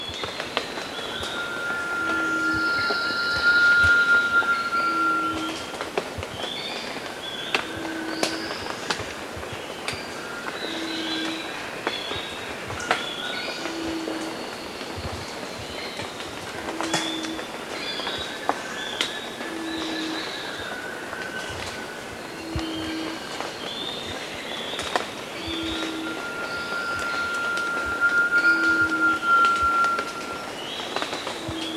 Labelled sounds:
Ruddy Quail-Dove (Geotrygon montana)
- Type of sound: song
- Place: Rio Cristalino Jungle Lodge, Mato Grosso, Brazil
- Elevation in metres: 200
- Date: 2005-07-26 07:30
- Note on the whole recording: ID certainty 100%. (Archiv. tape 375 side B track 21 seq. A)